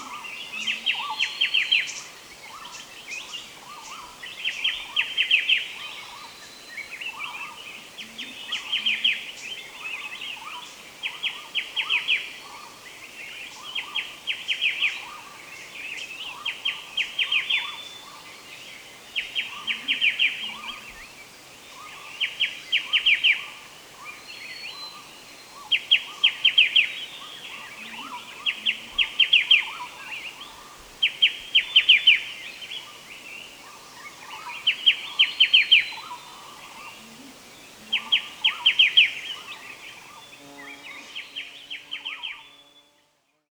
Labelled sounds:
Dalat Shrike-babbler (Pteruthius annamensis)
- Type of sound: song